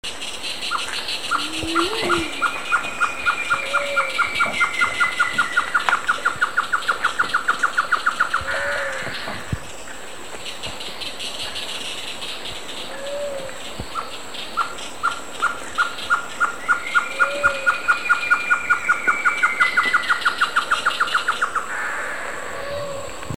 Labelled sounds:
Great Antshrike (Taraba major)
- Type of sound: song
- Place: near Brasso Seco, Northern Range, Trinidad & Tobago
- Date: 2007-04-08